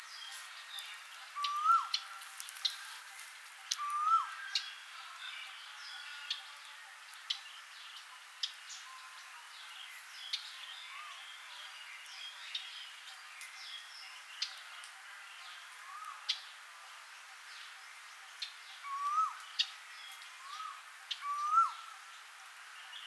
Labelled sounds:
Radde's Warbler (Phylloscopus schwarzi)
- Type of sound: call
- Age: adult
- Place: Yan Nawa (near Bangkok), Sathon, Krung Thep Maha Nakhon, Thailand
- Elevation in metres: 0
- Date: 2024-01-04 15:19